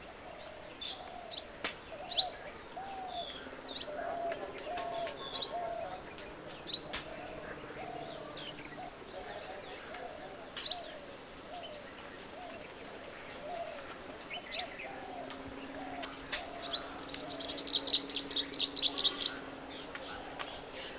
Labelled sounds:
Purple Sunbird (Cinnyris asiaticus)
- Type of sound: call, song
- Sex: male
- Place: Sasan, Junagadh, Gujarat, India
- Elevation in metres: 140
- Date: 2012-02-13 16:00
- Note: One male in open acacia forest opposite Gir Birding Lodge